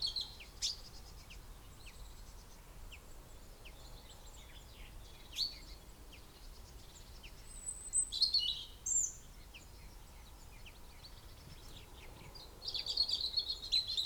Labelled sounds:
European Robin (Erithacus rubecula)
- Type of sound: song